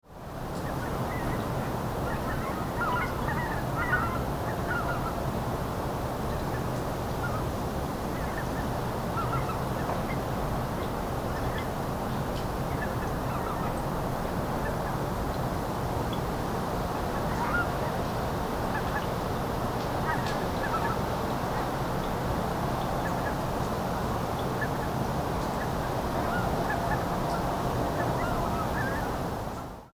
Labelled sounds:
Greater White-fronted Goose (Anser albifrons)
- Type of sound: flight call, nocturnal flight call
- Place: Helsinki, Helsinki, Uusimaa, Finland
- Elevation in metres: 40
- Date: 2019-10-16 02:32